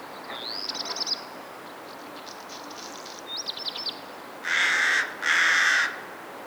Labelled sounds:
Rook (Corvus frugilegus)
- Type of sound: flight call
- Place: Arles centre - Elie Giraud, France
- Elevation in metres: 10
- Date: 2023-04-18 07:10